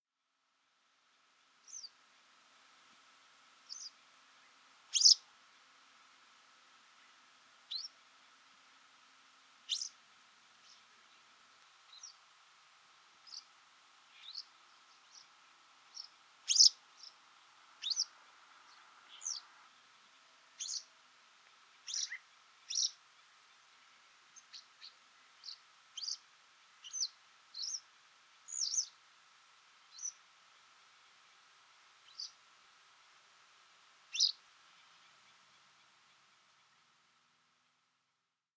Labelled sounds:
Western Yellow Wagtail (Motacilla flava)
- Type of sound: call
- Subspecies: iberiae
- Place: Área Metropolitana de Sevilla (near Isla Mayor), Sevilla, Andalucía, Spain
- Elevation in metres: 0
- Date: 2018-08-07 08:24